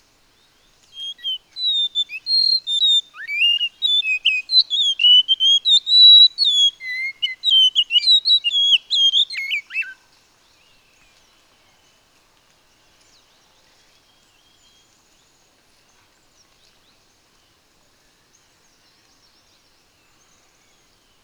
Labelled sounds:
Blue Whistling Thrush (Myophonus caeruleus)
- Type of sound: song